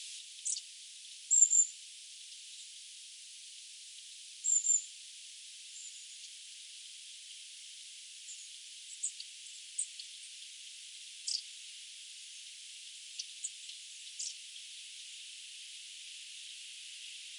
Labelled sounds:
Long-tailed Tit (Aegithalos caudatus)
- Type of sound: alarm call, call
- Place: Siebentischwald, Augsburg, Bavarian Swabia, Bavaria(katta 1), Germany
- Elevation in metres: 500
- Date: 2016-02-11 11:00